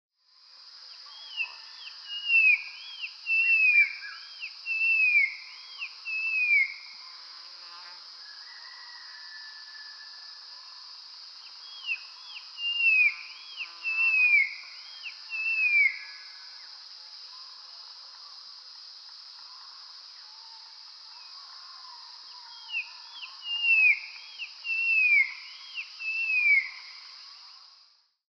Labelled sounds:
Black-crowned Tchagra (Tchagra senegalus)
- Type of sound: song
- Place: Chiengi-Kaputa road, Luapula province, Zambia
- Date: 2016-09-20 06:00